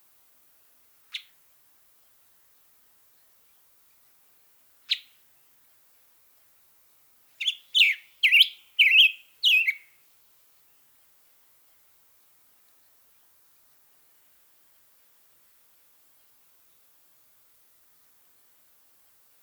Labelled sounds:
Hepatic Tanager (Piranga hepatica)